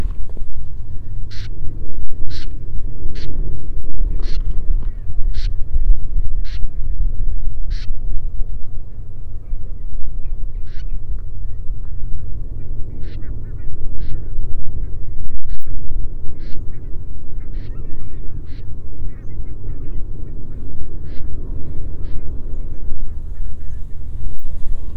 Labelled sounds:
Common Snipe (Gallinago gallinago)
- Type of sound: flight call
- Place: Tzummarum, Waadhoeke, Friesland, Netherlands
- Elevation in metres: 0
- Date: 2023-11-22 08:30